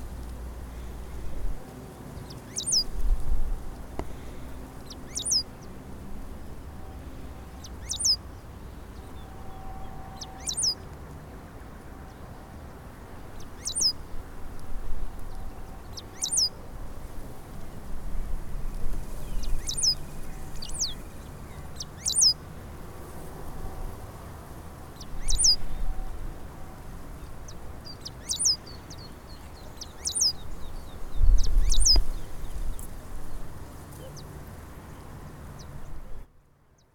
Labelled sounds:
Pampa Finch (Embernagra platensis)
- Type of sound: call